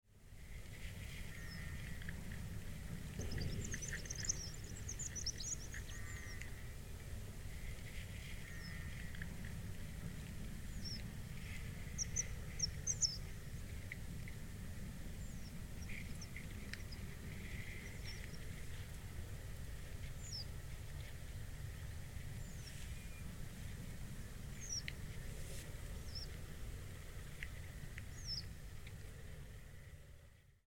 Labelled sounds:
Horned Lark (Eremophila alpestris)
- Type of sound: alarm call, song
- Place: Uithuizermeeden, Eemsmond, Groningen, Netherlands
- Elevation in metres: 0
- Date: 2017-04-04 09:00